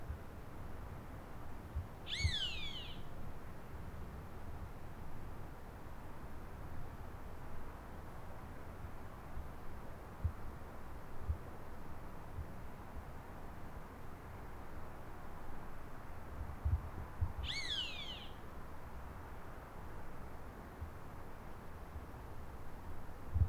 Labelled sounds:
Roadside Hawk (Rupornis magnirostris)
- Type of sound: call
- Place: Ecoparque Sabana, Colombia
- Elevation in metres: 2600
- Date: 2019-01-26 16:30